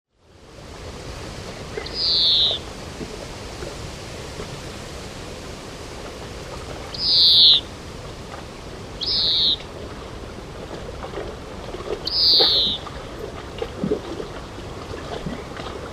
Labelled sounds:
European Greenfinch (Chloris chloris)
- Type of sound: call
- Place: Marone, Provincia di Brescia, Lombardia, Italy
- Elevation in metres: 240
- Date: 2019-06-09 09:45